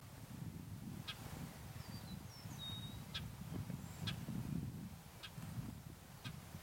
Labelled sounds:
Bobolink (Dolichonyx oryzivorus)
- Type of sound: call, song
- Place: Selwyn (near Peterborough), Peterborough County, Ontario, Canada
- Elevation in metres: 280
- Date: 2015-06-28 18:00
- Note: Male Bobolink calling from telephone wire